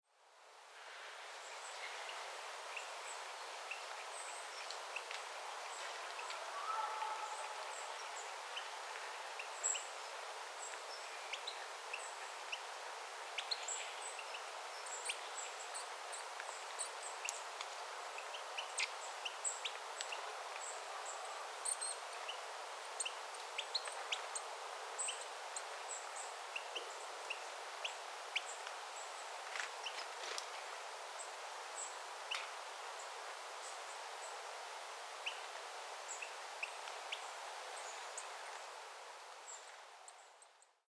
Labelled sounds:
European Goldfinch (Carduelis carduelis)
- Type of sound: call, flight call
- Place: Naturpark Stromberg-Heuchelberg, Baden-Württemberg, Germany
- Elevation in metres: 380
- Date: 2015-01-18